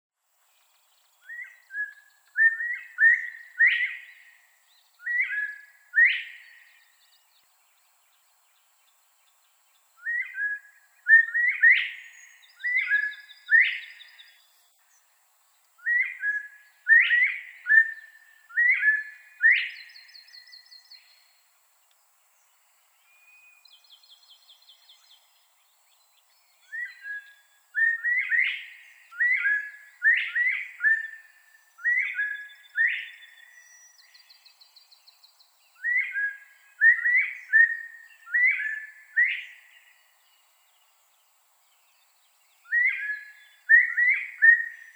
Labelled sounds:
Northern Bobwhite (Colinus virginianus)
- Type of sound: call, song
- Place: Three Lakes WMA, Kenansville, Osceola, Florida, United States
- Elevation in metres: 20
- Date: 2013-06-08 09:50
- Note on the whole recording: Several birds calling. Birds not seen, no playback